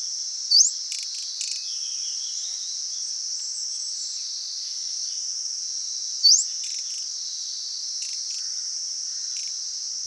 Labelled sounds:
Grey-cheeked Warbler (Phylloscopus poliogenys)
- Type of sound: call